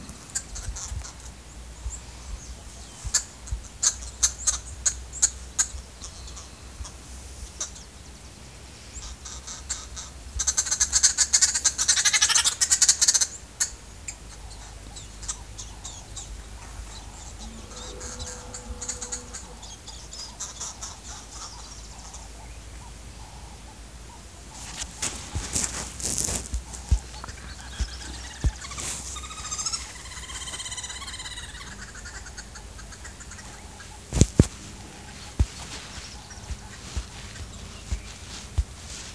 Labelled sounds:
Green Wood Hoopoe (Phoeniculus purpureus)
- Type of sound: call